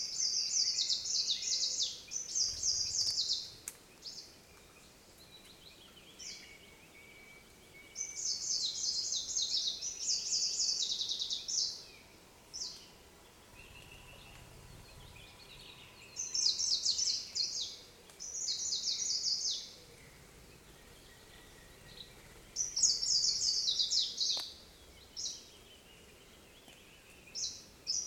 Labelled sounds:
Greenish Warbler (Phylloscopus trochiloides)
- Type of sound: song